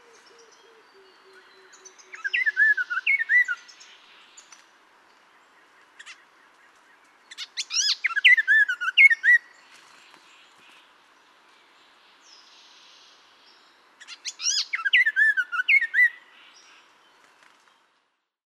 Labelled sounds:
African Hill Babbler (Sylvia abyssinica)